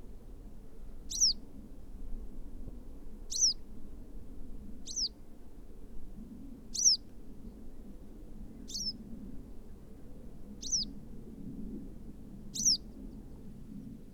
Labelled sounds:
Western Yellow Wagtail (Motacilla flava)